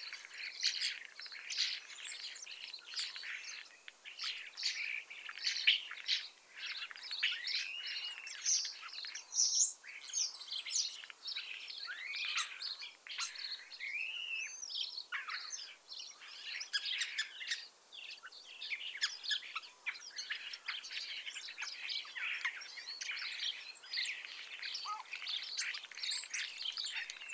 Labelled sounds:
Common Starling (Sturnus vulgaris)
- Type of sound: song